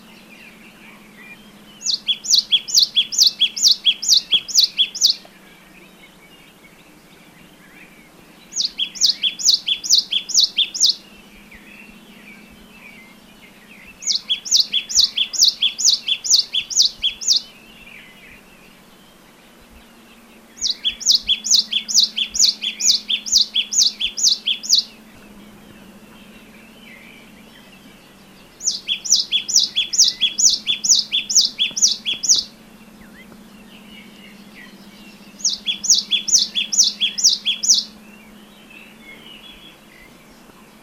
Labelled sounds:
Cinereous Tit (Parus cinereus)
- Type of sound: song
- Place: Pattipola area, Sri Lanka
- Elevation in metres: 1900
- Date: 2007-03-11 05:45
- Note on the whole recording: One in low trees next to Pattipola entrance gate, at km 21-22, at first light